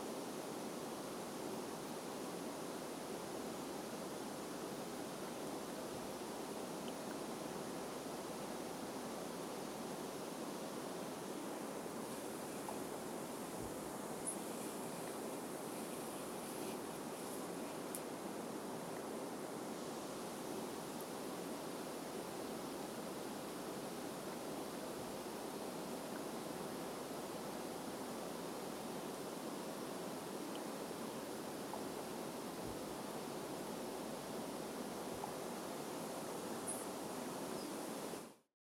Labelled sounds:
Rifleman (Acanthisitta chloris)
- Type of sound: call